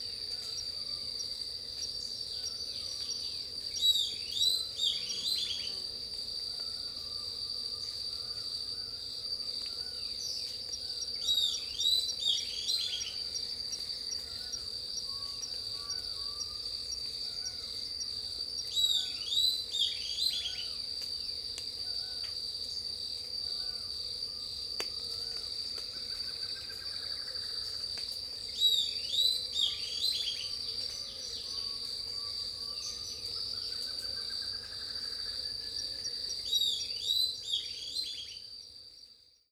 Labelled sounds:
Southern Antpipit (Corythopis delalandi)
- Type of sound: song